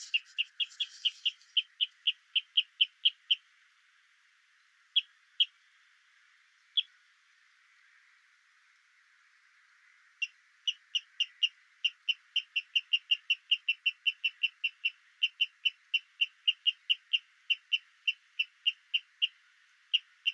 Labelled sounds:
Water Rail (Rallus aquaticus)
- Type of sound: call
- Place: Escalquens, Haute-Garonne, Occitanie, France
- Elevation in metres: 140
- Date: 2019-02-27 17:15